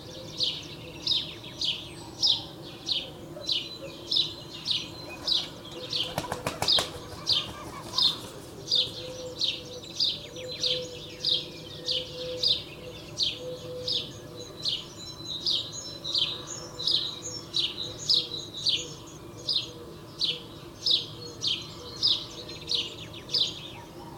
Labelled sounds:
House Sparrow (Passer domesticus)
- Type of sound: call